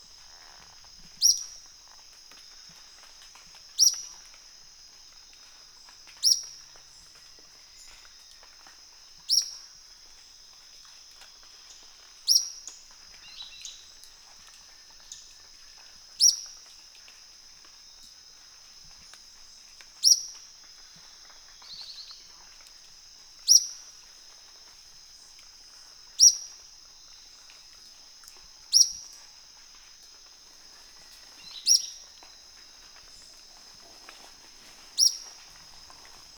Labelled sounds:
Olive-faced Flatbill (Tolmomyias viridiceps)
- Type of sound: call